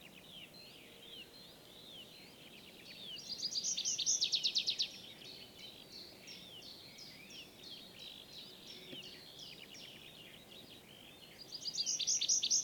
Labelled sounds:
Tree Pipit (Anthus trivialis)
- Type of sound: song
- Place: Gmina Rydzyna (near Tarnowałąka), leszczyński, Greater Poland Voivodeship, Poland
- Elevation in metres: 90
- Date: 2022-04-19 06:10
- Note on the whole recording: Edge of a small ash - alder forest. No edit. Recorder Zoom H5 + Sennheiser MKE 600